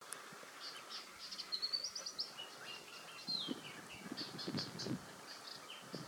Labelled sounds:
Yemen Warbler (Curruca buryi)
- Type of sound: song
- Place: Bihan, Abha, Aseer Province, Saudi Arabia
- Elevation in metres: 2700
- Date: 2020-01-11 07:00